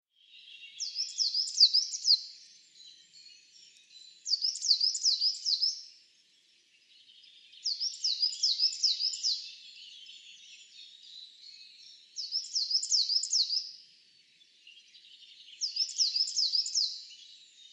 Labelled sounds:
Coal Tit (Periparus ater)
- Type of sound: song
- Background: (Achtergrond: Tjiftjaf)
- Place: Waharday, Luxembourg, Belgium
- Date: 2008-05-24 09:05